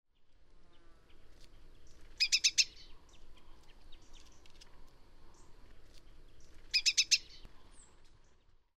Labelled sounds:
Common Chaffinch (Fringilla coelebs)
- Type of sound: call
- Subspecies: moreletti
- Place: Pico Bartolomeu, Povoação, Azores, Portugal
- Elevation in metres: 800
- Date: 2023-09-09 10:00